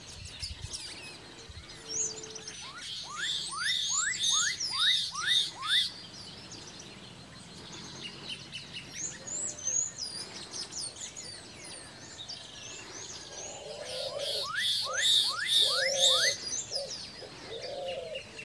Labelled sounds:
Black-capped Donacobius (Donacobius atricapilla)
- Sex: female, male
- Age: adult
- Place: Colonia Carlos Pellegrini, Corrientes, Argentina
- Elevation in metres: 70
- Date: 2016-10-07 07:30